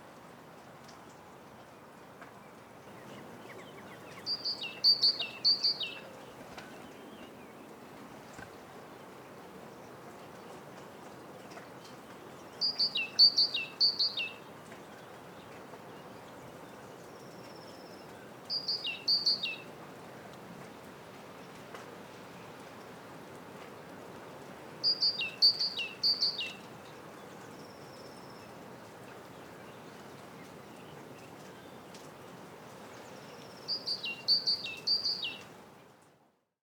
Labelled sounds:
Great Tit (Parus major)
- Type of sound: song